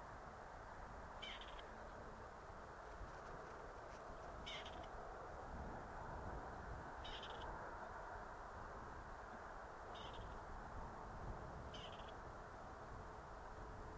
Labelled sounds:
Grey Partridge (Perdix perdix)
- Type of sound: song